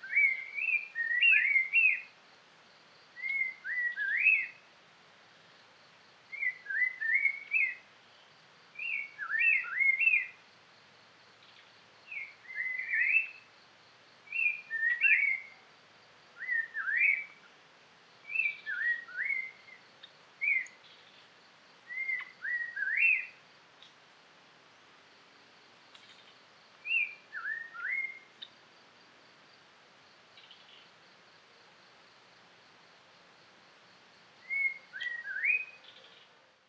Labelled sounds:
Abbott's Babbler (Malacocincla abbotti)
- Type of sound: song